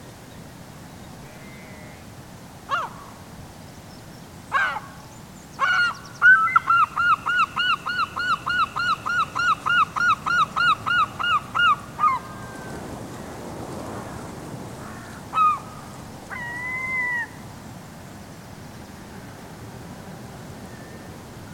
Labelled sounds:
European Herring Gull (Larus argentatus)
- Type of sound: call, long call
- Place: Ireland (near Ballyvoge), Cork, County Cork, Ireland
- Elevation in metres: 50
- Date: 2021-08-16 07:30